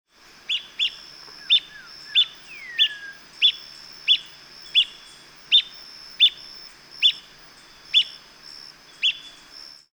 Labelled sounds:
Olive-chested Flycatcher (Myiophobus cryptoxanthus)
- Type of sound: Call
- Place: Wildsumaco, 5km NW Guagua Sumaco, Napo, Ecuador
- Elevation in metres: 1450
- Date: 2011-01-25 10:20
- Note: Grassy habitat on edge of forest